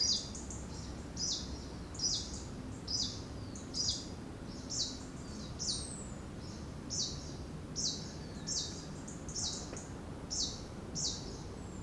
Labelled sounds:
Greenish Warbler (Phylloscopus trochiloides)
- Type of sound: call